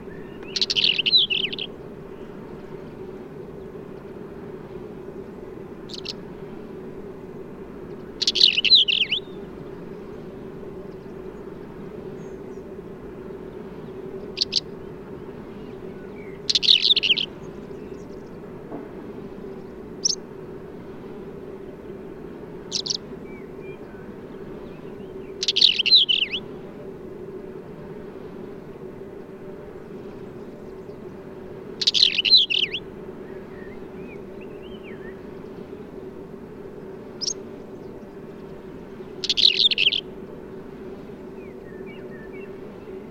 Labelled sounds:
Western Black-eared Wheatear (Oenanthe hispanica)
- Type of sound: song